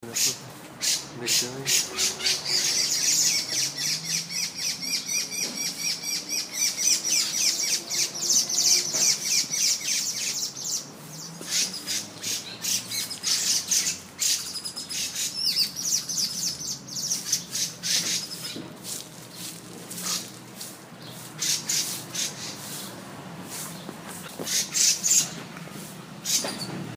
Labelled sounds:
Austral Thrush (Turdus falcklandii)
- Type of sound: alarm call
- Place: La Pintana, Santiago, Región Metropolitana, Chile
- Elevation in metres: 650
- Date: 2015-12-14 08:30
- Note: There was an Austral Pigmy Owl (Glaucidium nanum) around a nest, and a group of Austral thrush were trying to intimidate him